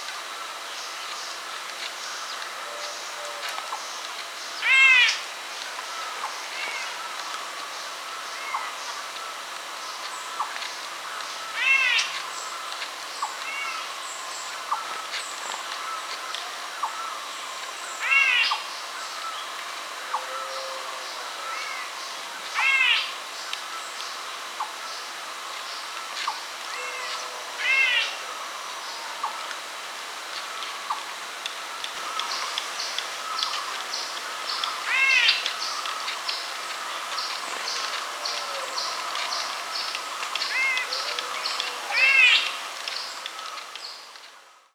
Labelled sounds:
Grey-eyed Bulbul (Iole propinqua)
- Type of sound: call